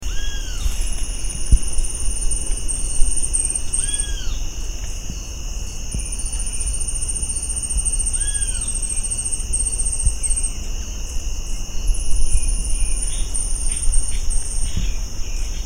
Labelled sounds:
Gilded Sapphire (Hylocharis chrysura)
- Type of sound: song
- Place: Três Lagoas, Mato Grosso do Sul, Brazil
- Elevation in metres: 320
- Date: 2011-08-17 06:30
- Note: Casa da Floresta - FNJV 29703